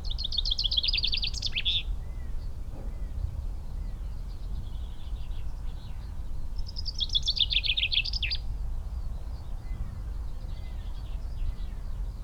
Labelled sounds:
Common Chaffinch (Fringilla coelebs)